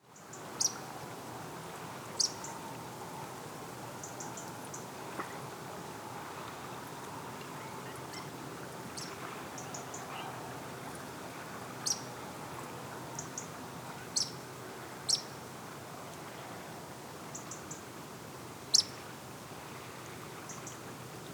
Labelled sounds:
Pied Kingfisher (Ceryle rudis)
- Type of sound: call
- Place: Yumurtalık Lagünleri Milli Parkı (Halep çamı ormanı), Adana, Turkey
- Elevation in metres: 0
- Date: 2020-12-13 12:05
- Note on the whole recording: High-pass filtered (750Hz, 6dB). d100 + clippy em272 stereo